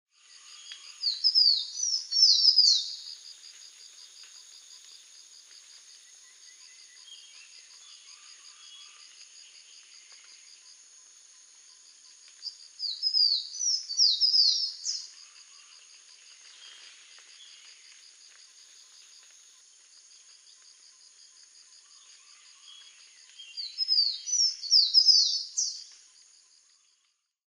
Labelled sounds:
Green Iora (Aegithina viridissima)
- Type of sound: song
- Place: Kawag Danum, Sabah, Borneo, Malaysia
- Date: 2017-02-18 06:45